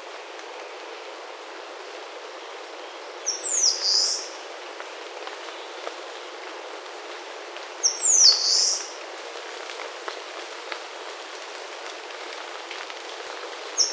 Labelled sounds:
Eastern Crowned Warbler (Phylloscopus coronatus)
- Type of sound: song